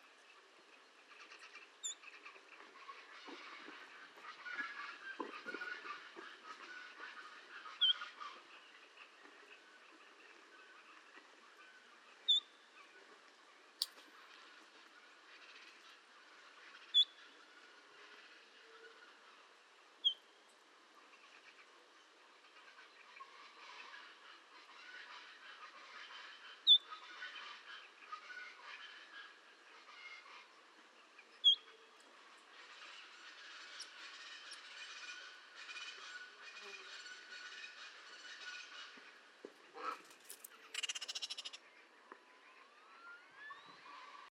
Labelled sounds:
Streak-backed Oriole (Icterus pustulatus)